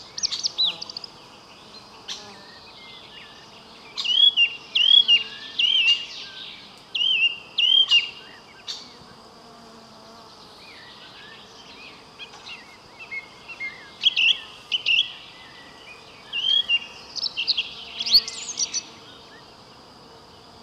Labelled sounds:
Song Thrush (Turdus philomelos)
- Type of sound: song